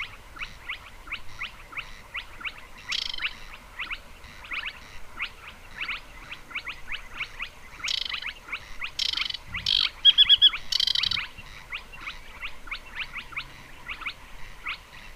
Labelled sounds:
Aquatic Warbler (Acrocephalus paludicola)
- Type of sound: night song